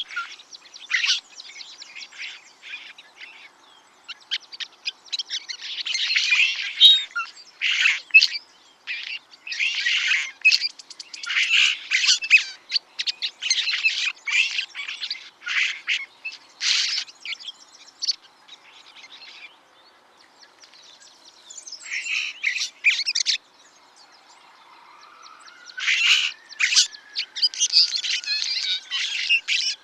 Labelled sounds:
Cape Sugarbird (Promerops cafer)
- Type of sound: song